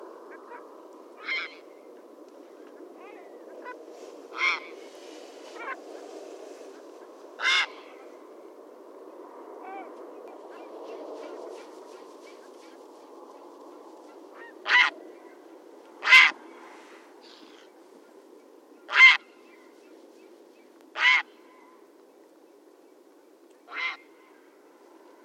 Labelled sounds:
Grey Heron (Ardea cinerea)
- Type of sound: flight call
- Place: Balsfjord kommune, Troms, Norway
- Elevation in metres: 80
- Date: 2006-04-26 09:00